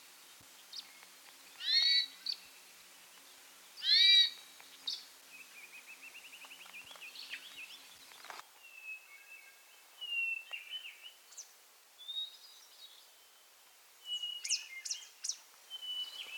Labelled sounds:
Hermit Thrush (Catharus guttatus)